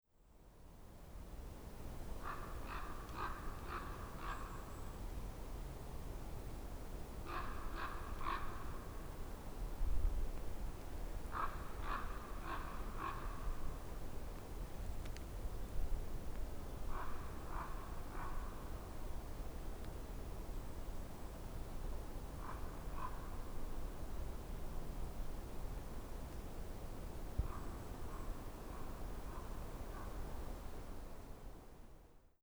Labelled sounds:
Northern Raven (Corvus corax)
- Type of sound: flight call
- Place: Naturpark Stromberg-Heuchelberg, Baden-Württemberg, Germany
- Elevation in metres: 440
- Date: 2015-11-21
- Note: Four recordings over a period of about 60 minutes. Mixed forest, noon. Cut 4 of 4. Raven in low flight